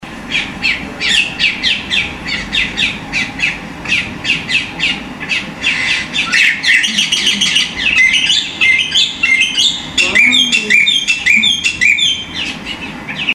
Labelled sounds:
Colombian Mountain Grackle (Macroagelaius subalaris)
- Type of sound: song
- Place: Soata (Reserva de Aves para Amazilia castaneiventris y Macroagelaius), Colombia
- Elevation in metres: 2100
- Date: 2010-11-17 08:00
- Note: several young birds foraging with adult